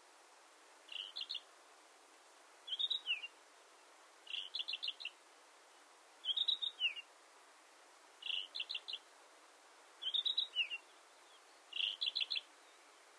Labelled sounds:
Rufous-tailed Scrub Robin (Cercotrichas galactotes)
- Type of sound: song